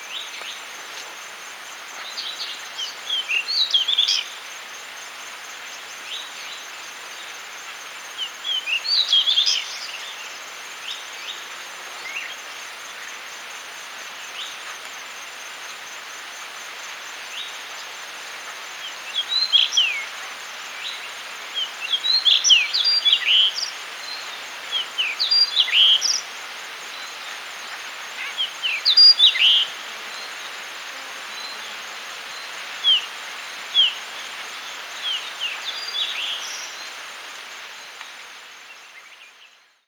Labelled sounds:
Pied Bush Chat (Saxicola caprata)